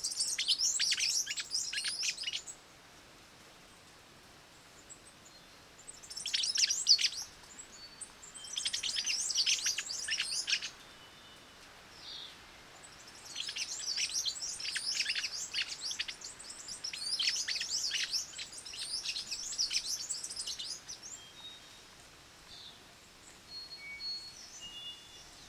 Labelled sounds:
Yellow-green Brushfinch (Atlapetes luteoviridis)
- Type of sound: song